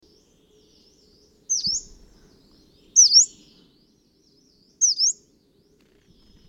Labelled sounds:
Yellow-browed Warbler (Phylloscopus inornatus)
- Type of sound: call
- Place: ~20km S of Noyabrsk, Yamalo-Nenetskiy Autonomous Okrug, Russia, Russian Federation
- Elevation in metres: 100
- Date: 2009-06-22 02:06
- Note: More familiar than its song for me, being Dutch!